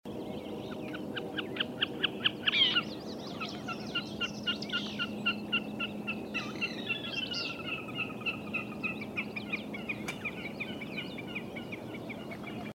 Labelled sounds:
Wilson's Snipe (Gallinago delicata)
- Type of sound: call
- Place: Revelstoke, Columbia-Shuswap, British Columbia, Canada
- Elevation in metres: 440
- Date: 2017-06-28 08:00